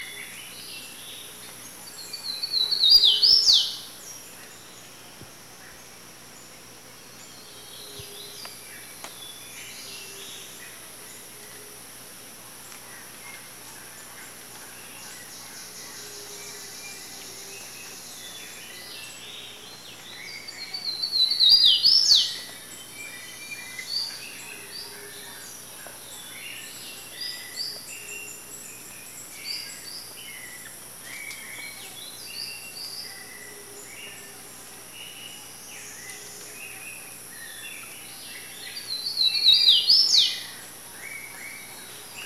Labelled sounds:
Fan-tailed Warbler (Basileuterus lachrymosus)
- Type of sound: song
- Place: Rancho Cielito, Tamaulipas, Mexico
- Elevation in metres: 100
- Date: 2000-06-03 16:00
- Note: ID certainty 100%. (Archiv. tape 102 side B track 38 seq. A)